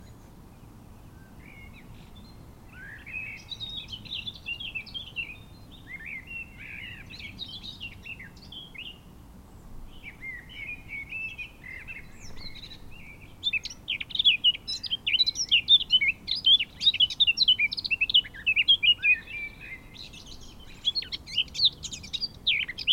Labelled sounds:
Eurasian Blackcap (Sylvia atricapilla)
- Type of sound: song
- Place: Ards and North Down, Northern Ireland, United Kingdom
- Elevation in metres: 20
- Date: 2022-05-03 06:30